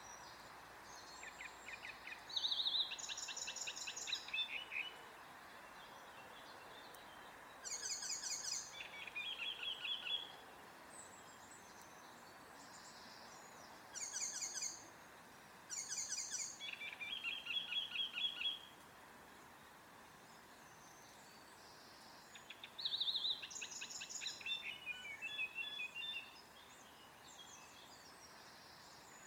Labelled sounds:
Icterine Warbler (Hippolais icterina)
- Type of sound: song